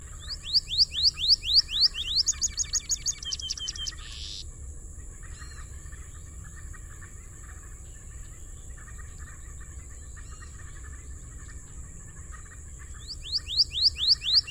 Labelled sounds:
Morelet's Seedeater (Sporophila morelleti)
- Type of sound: song
- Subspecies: morelleti
- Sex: male
- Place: Cosoleacaque, Veracruz, Mexico
- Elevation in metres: 10
- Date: 2016-08-18 08:30